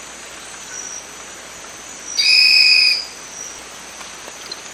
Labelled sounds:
Double-banded Pygmy Tyrant (Lophotriccus vitiosus)
- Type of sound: song
- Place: Presidente Figueiredo, Amazonas, Brazil
- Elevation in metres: 70
- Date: 2019-08-01 10:39